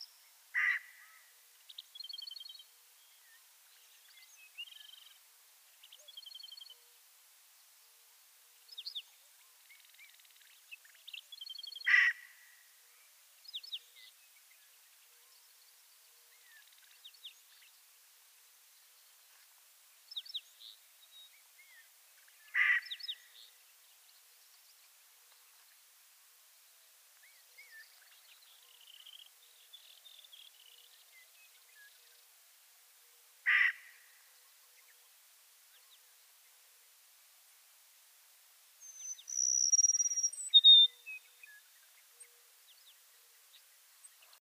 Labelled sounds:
Cassin's Sparrow (Peucaea cassinii)
- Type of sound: song